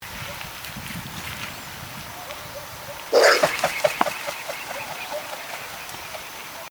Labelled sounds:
Black Vulture (Coragyps atratus)
- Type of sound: call
- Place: Colibri Trail, Rio Ayampe Reserve, Manabí Province, Ecuador
- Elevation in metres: 30
- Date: 2017-12-03 13:00
- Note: Flushed from ground in a riverbed, about 20ft away